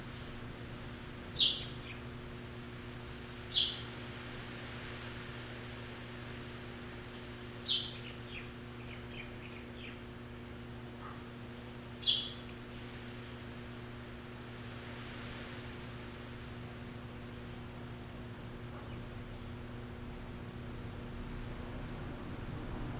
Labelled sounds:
Eurasian Tree Sparrow (Passer montanus)
- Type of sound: call
- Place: Jincheng, Taiwan
- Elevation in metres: 20
- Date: 2017-11-04 06:45